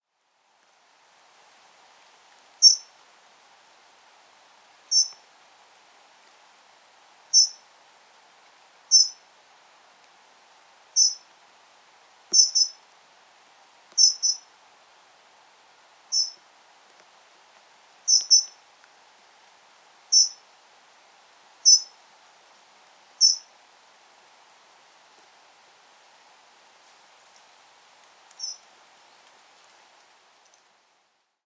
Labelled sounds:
Dunnock (Prunella modularis)
- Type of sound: alarm call
- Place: Tähtvere Parish, Tartu maakond, Estonia
- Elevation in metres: 30
- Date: 2020-10-26 09:00